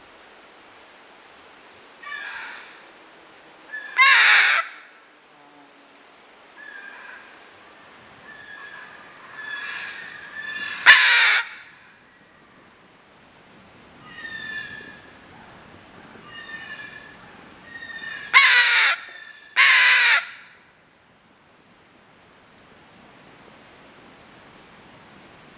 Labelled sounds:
Red-throated Caracara (Ibycter americanus)
- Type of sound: call
- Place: La Escalera, Sierra de Lema, Bolívar, Venezuela
- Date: 2006-12-31 11:00